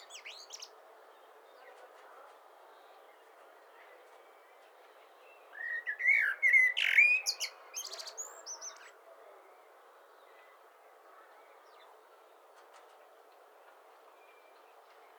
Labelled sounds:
Common Blackbird (Turdus merula)
- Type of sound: song